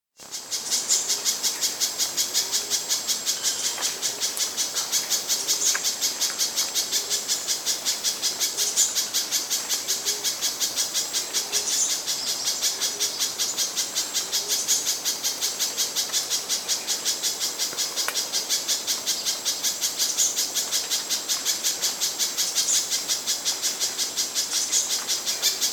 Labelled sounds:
Little Spiderhunter (Arachnothera longirostra)
- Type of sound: call
- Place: Venus Loop, Singapore
- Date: 2019-07-07 18:23
- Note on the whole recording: Mobbing a potential threat?